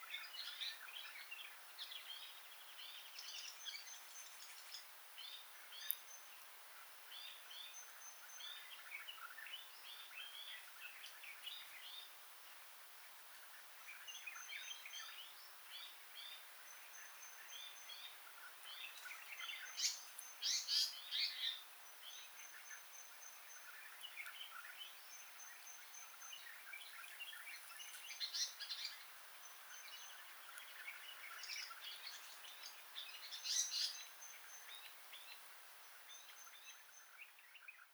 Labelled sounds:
Red-bellied Paradise Flycatcher (Terpsiphone rufiventer)
- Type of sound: song
- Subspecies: rufiventer
- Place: Forêt de Diembéring, Oussouye, Casamance, Senegal
- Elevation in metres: 20
- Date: 2017-03-06 08:00